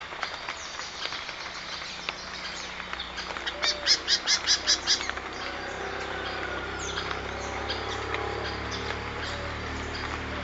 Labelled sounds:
Golden-fronted Greenlet (Pachysylvia aurantiifrons)
- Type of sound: call
- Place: Bolívar, Barinas, Venezuela
- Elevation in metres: 800
- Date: 2011-03-02 09:30